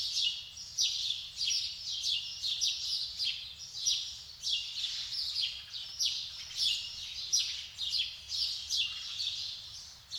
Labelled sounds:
House Sparrow (Passer domesticus)
- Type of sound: call